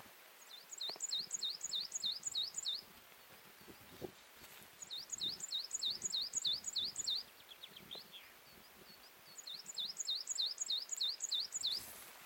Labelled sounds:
Coal Tit (Periparus ater)
- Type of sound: song
- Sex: male
- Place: Bellefontaine, Jura, Bourgogne-Franche-Comté, France
- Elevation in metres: 1200
- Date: 2019-03-30 15:00